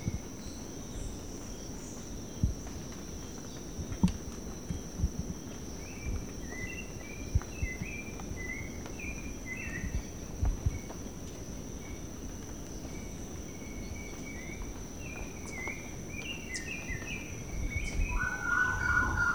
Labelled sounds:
Pale-vented Thrush (Turdus obsoletus)
- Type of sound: song